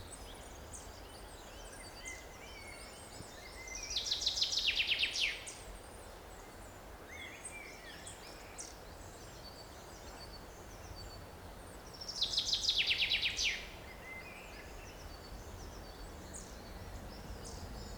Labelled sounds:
Common Chaffinch (Fringilla coelebs)
- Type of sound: song